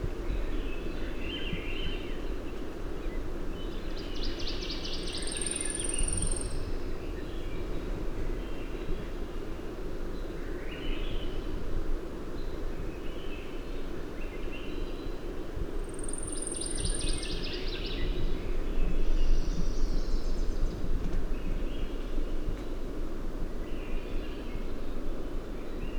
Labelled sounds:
Blackpoll Warbler (Setophaga striata)
- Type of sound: song